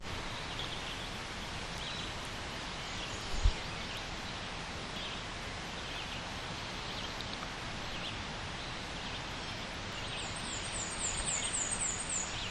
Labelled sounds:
Black-and-white Warbler (Mniotilta varia)
- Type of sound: song
- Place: Ten Mile River Scout Reservation, Narrowsburg, Tusten, New York, United States
- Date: 2011-05-21 7:30